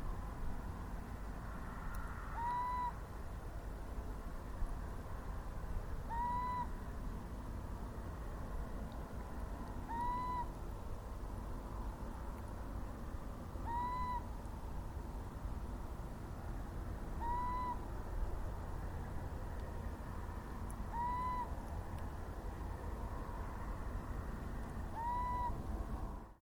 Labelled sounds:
Little Owl (Athene noctua)
- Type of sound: song